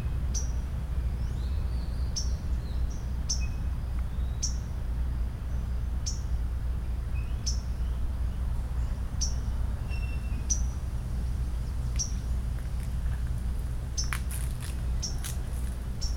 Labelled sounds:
Northern Waterthrush (Parkesia noveboracensis)
- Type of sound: song